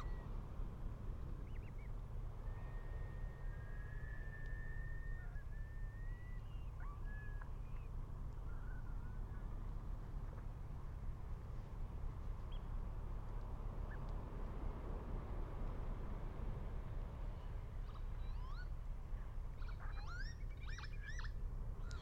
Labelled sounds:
Eurasian Whimbrel (Numenius phaeopus)
- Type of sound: call